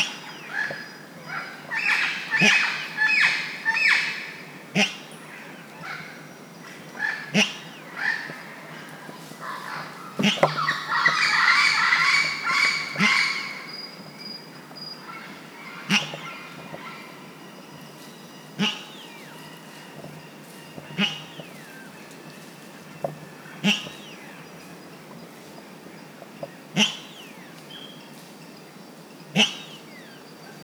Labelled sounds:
Red-billed Curassow (Crax blumenbachii)
- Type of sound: song